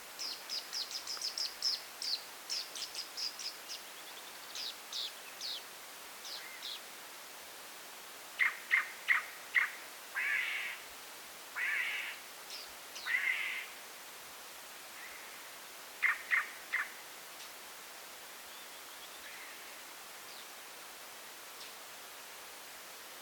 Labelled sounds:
Solitary Cacique (Cacicus solitarius)
- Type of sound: call